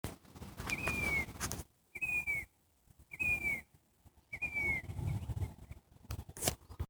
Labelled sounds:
Grey-bellied Cuckoo (Cacomantis passerinus)
- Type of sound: call
- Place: Gurgaon, Gurgaon, Haryana, India
- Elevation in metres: 260
- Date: 2016-06-30 18:42